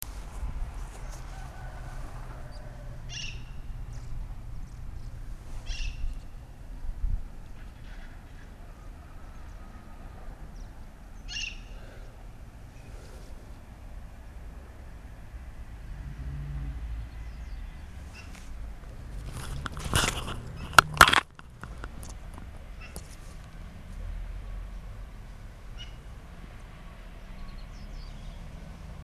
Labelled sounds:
Mitred Parakeet (Psittacara mitratus)
- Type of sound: call
- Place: Urubamba, Cuzco, Peru
- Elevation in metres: 2885